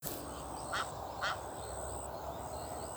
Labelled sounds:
Australian White Ibis (Threskiornis molucca)
- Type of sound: flight call
- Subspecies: molucca
- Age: adult
- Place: Knuckey Lagoon, Litchfield Municipality, Northern Territory, Australia
- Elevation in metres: 30
- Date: 2023-10-01 07:12